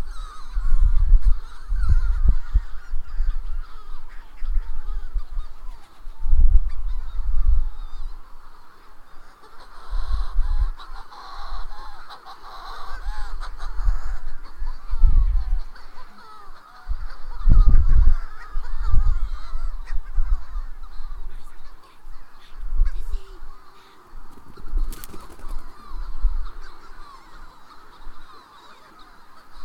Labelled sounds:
Manx Shearwater (Puffinus puffinus)